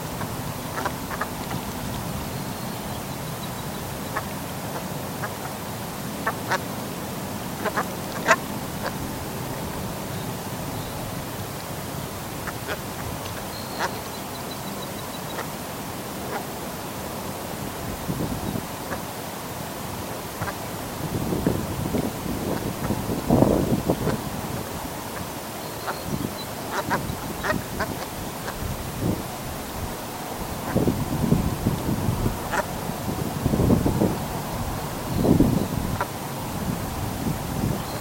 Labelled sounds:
Brant Goose (Branta bernicla)